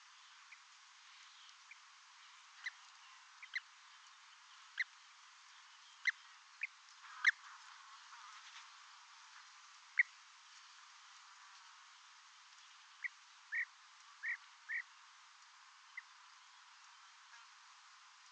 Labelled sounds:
European Bee-eater (Merops apiaster)
- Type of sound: flight call
- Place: Albussac, Corrèze, Nouvelle-Aquitaine, France
- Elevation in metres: 500
- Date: 2022-05-17 14:15